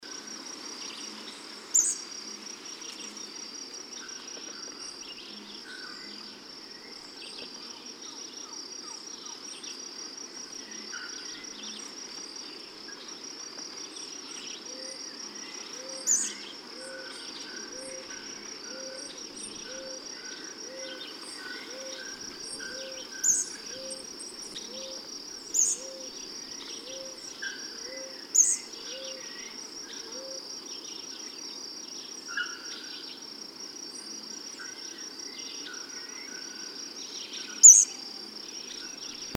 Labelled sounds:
Variegated Flycatcher (Empidonomus varius)
- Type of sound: call
- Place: Itanhaem. Chacaras Bopiranga, Brazil
- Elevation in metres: 20
- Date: 2001-10-03 07:11
- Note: Restinga forest